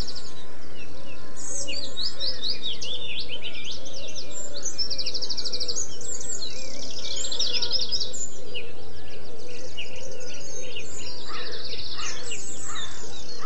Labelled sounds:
Willow Warbler (Phylloscopus trochilus)
- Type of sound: song